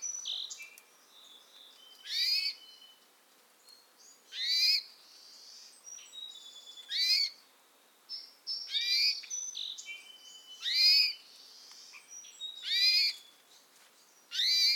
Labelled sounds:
Hermit Thrush (Catharus guttatus)